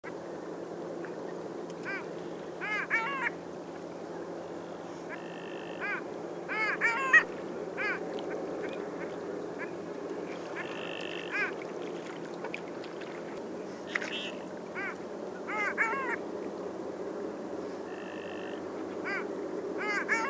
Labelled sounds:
Long-tailed Duck (Clangula hyemalis)
- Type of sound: call
- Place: Huizerpier, Huizen, Netherlands
- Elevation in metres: 0
- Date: 2008-12-07 09:00
- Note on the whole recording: Male displaying in flock of Bucephala clangula